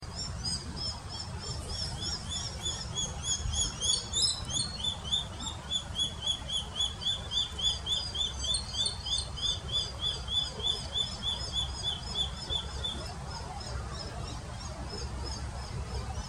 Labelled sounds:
Collared Sparrowhawk (Accipiter cirrocephalus)
- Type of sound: call
- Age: juvenile
- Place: Pascoe Vale South, Moreland City, Victoria, Australia
- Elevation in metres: 20
- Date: 2020-12-23 07:30
- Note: An immature bird calling while flying up to an adult bird on a branch and causing the adult bird to fly away. Another immature bird is calling in the distance. Edited using Audacity to reduce background noise from the highway